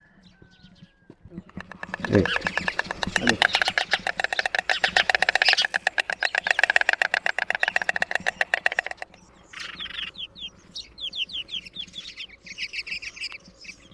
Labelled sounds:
White Stork (Ciconia ciconia)
- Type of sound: call
- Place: Comuna Mahmudia, Județul Tulcea, Romania
- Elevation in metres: 10
- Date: 2014-05-06 05:30